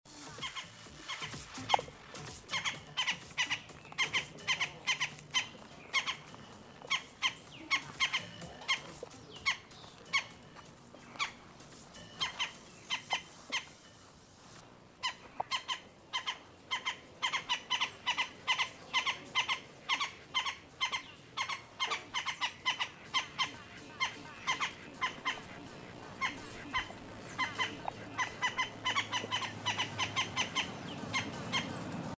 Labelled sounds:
Puerto Rican Woodpecker (Melanerpes portoricensis)
- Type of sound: alarm call
- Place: Mirador Torre de Piedra of Maricao, Puerto Rico
- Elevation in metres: 850
- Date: 2009-04-02 9:00
- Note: Calls from a male-plumaged individual in response to the presence of a Margarops. At edge of clearing by parking area in Cecropia. Radio towers in area were causing my cables to pick up radio signal